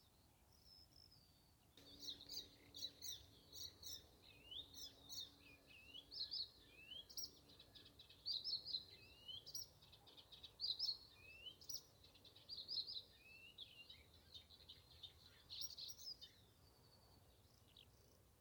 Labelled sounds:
Icterine Warbler (Hippolais icterina)
- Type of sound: song